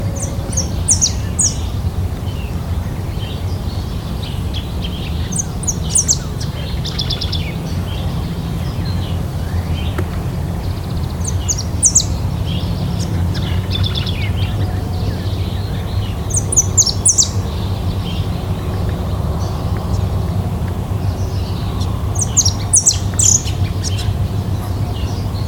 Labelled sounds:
Saffron Finch (Sicalis flaveola)
- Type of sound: song
- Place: Victoria, Entre Ríos, Argentina
- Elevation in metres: 10
- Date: 2018-10-15 09:00